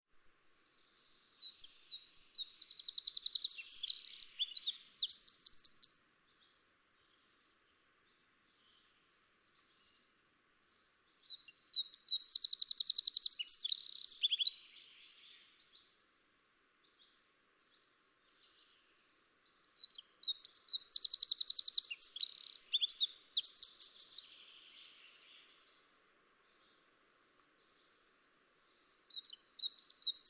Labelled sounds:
Eurasian Wren (Troglodytes troglodytes)
- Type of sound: song
- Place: Tivedens National Park, Västergötland, Sweden
- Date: 2008-04-19